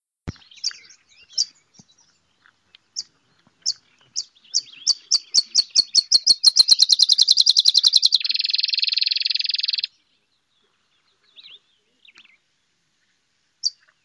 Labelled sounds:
Knysna Warbler (Bradypterus sylvaticus)
- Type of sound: call
- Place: Humansdorp, Western District, Eastern Cape, South Africa
- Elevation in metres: 40
- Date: 2017-10-21 09:00
- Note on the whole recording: Afrikaans name: Knysnaruigtesanger